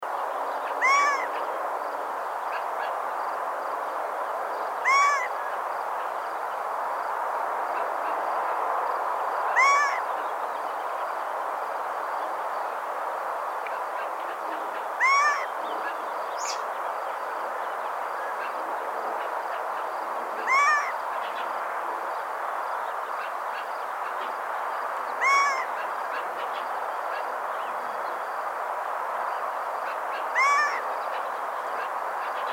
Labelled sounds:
Gambel's Quail (Callipepla gambelii)
- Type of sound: call
- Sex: male
- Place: Indian Wash, Grand Junction, Mesa County, Colorado, United States
- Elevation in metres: 1400
- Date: 2015-04-22 14:50